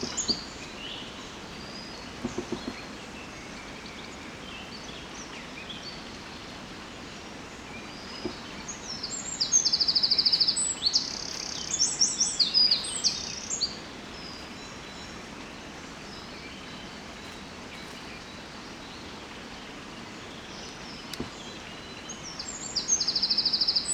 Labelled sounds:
Eurasian Wren (Troglodytes troglodytes)
- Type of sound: song